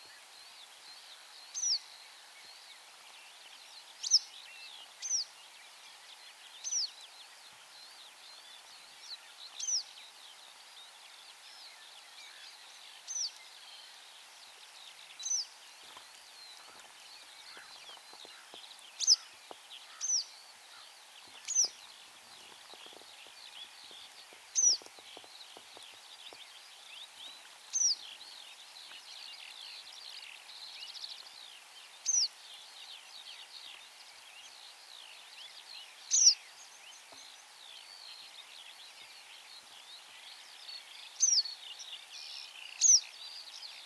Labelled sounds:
Western Yellow Wagtail (Motacilla flava)